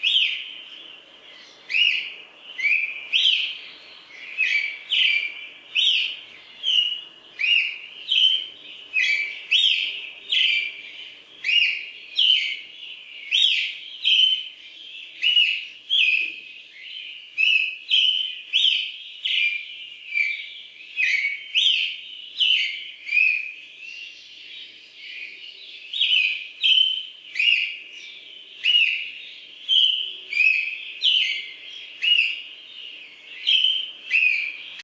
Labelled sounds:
Austral Thrush (Turdus falcklandii)
- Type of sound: song